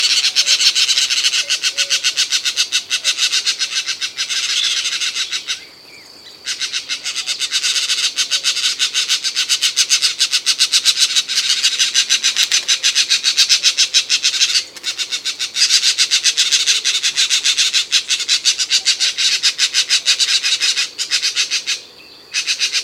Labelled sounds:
Green Jay (Cyanocorax luxuosus)
- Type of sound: call
- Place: San Juan, Hidalgo County, Texas, United States
- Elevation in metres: 30
- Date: 2022-07-06 08:30